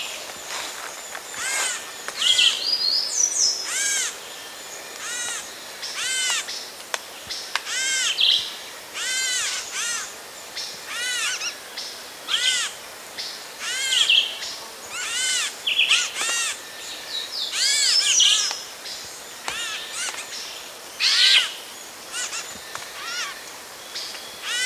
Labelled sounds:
Golden-winged Cacique (Cacicus chrysopterus)
- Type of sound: call
- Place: Serra do Mar State Park. Santa Virgínia, Brazil
- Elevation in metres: 900
- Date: 1998-01-22 10:37
- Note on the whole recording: montane forest - several birds feeding on Tibouchina buds